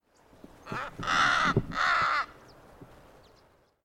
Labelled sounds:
Wattled Ibis (Bostrychia carunculata)
- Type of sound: flight call
- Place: Lake Cheleleka, Ethiopia
- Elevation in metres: 1900
- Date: 2019-03-30 07:00
- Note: Call of bird flying at close range